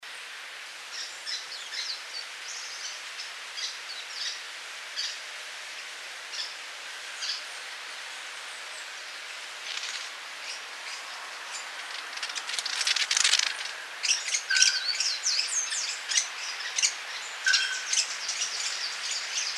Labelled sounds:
Oustalet's Tyrannulet (Phylloscartes oustaleti)
- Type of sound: call, song, chasing call
- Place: Córrego do Engano, Miracatu, São Paulo, Brazil
- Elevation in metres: 650
- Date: 2019-06-29 11:20